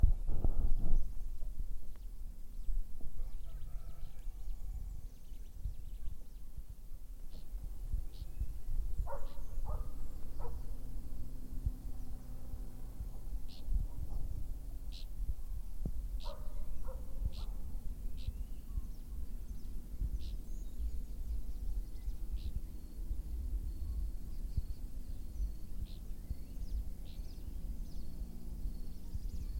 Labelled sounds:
Dickcissel (Spiza americana)
- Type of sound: flight call
- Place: Paraíso, Cantón de Paraíso, Cartago, Costa Rica
- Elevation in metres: 1200
- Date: 2015-09-21 05:39
- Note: One individual migrating from west to east approximately 100m above ground. Cloud cover 0%